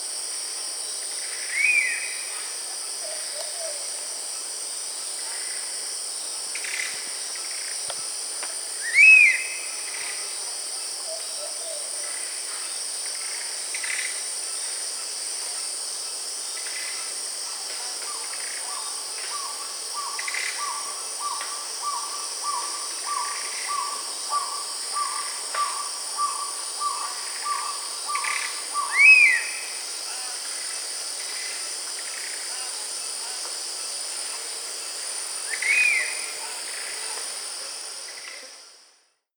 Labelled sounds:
Black Hawk-Eagle (Spizaetus tyrannus)
- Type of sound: flight call
- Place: Sani Lodge, Sucumbíos, Ecuador
- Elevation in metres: 240
- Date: 2019-05-07 07:30